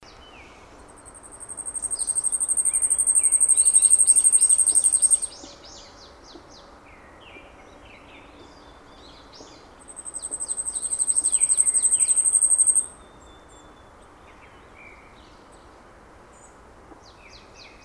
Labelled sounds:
Asian Stubtail (Urosphena squameiceps)
- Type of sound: song
- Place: Wolpyeong-dong area, West Daejeon, South Korea
- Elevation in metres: 80
- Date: 2014-04-22 09:00